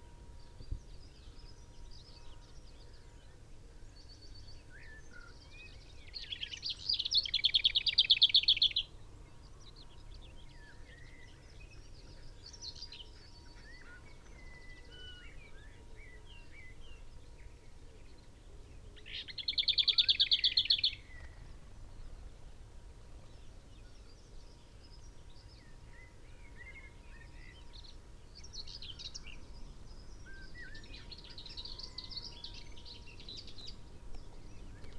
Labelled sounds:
Lesser Whitethroat (Curruca curruca)
- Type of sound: song